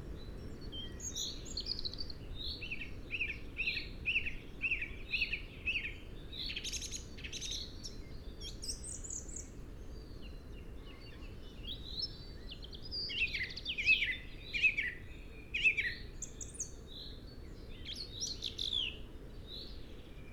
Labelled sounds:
Song Thrush (Turdus philomelos)
- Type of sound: song